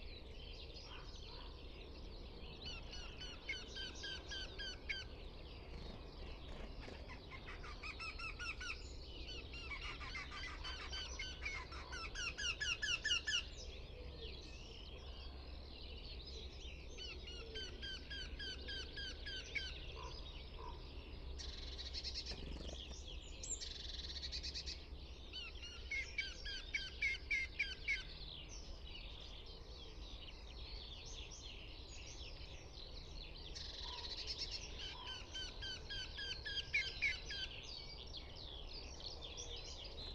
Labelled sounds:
Eurasian Wryneck (Jynx torquilla)
- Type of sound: song